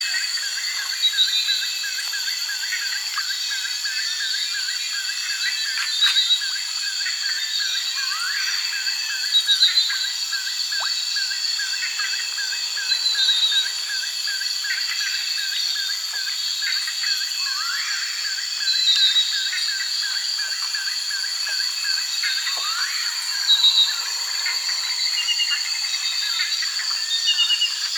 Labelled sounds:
Black-fronted Nunbird (Monasa nigrifrons)
- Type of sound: song
- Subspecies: nigrifrons
- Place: Sani lodge, Napo, Ecuador
- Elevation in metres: 220
- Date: 2012-04-02 5:55
- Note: recording at early dawn from Sani Lodge, sound emanating from the blackwater lagoon and the forest beyond. The focus sound here is the witte-witte-witte-song heard throughout the recording